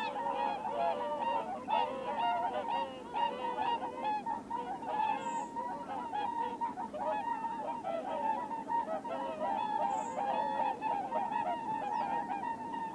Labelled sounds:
Whooper Swan (Cygnus cygnus)